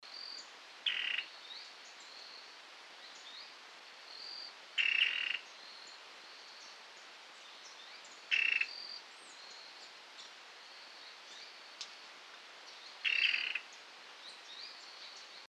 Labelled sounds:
Ochre-faced Tody-Flycatcher (Poecilotriccus plumbeiceps)
- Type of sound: call
- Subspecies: plumbeiceps
- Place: Parque Nacional Calilegua, Ledesma, Jujuy, Argentina
- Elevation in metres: 1500